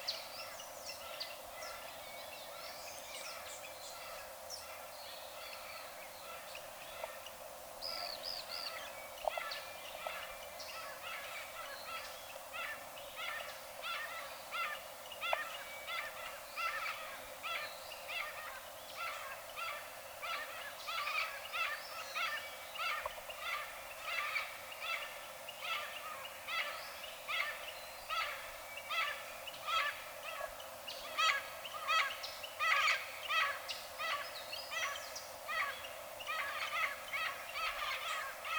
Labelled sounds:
Vinaceous-breasted Amazon (Amazona vinacea)
- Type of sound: song
- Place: Monte Alegre, Telêmaco Borba, Paraná, Brazil
- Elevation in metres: 850
- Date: 2013-07-13 07:00
- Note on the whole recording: FCF0880 - Fonoteca Casa da Floresta